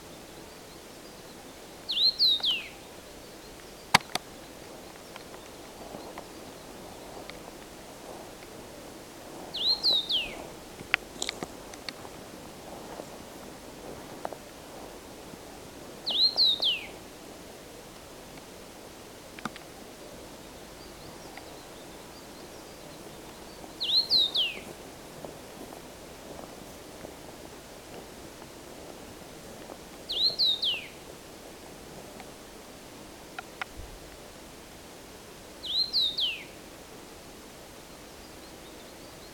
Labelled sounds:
Common Rosefinch (Carpodacus erythrinus)
- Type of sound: song